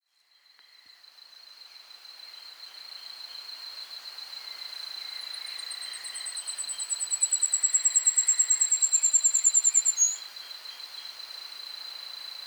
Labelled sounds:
Indigo Flowerpiercer (Diglossa indigotica)
- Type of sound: song
- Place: Antioquia, Municipio de Yarumal, Vereda Corcovado, carretera entre el Alto de Ventanas y el Cedro, Finca Villa Nueva., Colombia
- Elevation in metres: 2100
- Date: 2013-05-24 06:00
- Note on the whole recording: Borde de bosque.Reference:OHMYA _0509